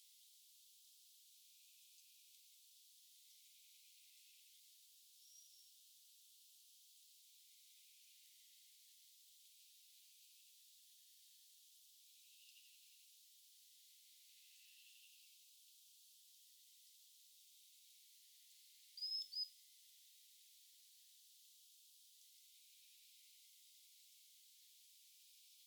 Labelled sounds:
Common Sandpiper (Actitis hypoleucos)
- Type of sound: flight call, nocturnal flight call
- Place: Ida Gerhard, Netherlands
- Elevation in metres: 10
- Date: 2021-05-20 01:50
- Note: two-tone flight call